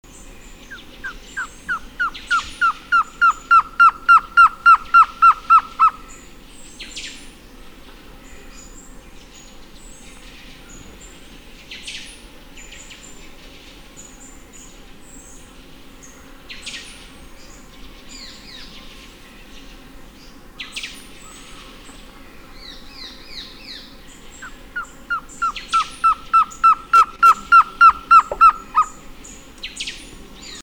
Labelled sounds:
Surucua Trogon (Trogon surrucura)
- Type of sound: song
- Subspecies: surrucura
- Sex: male
- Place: Intervales State Park. Mirante, Brazil
- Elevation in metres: 900
- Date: 2002-08-14 07:34